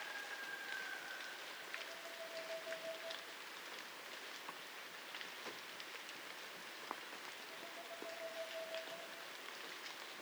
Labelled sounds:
Whiskered Screech Owl (Megascops trichopsis)